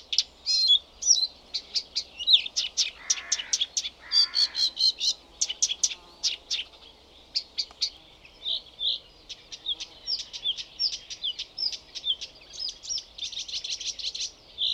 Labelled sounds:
Blyth's Reed Warbler (Acrocephalus dumetorum)
- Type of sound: song